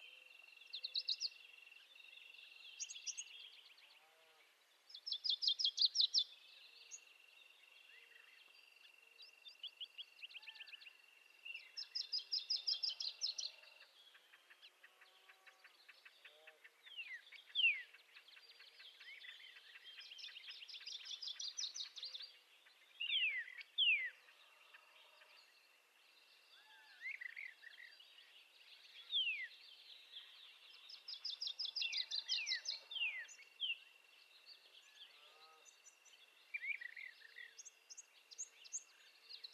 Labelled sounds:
Pyrrhuloxia (Cardinalis sinuatus)
- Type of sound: song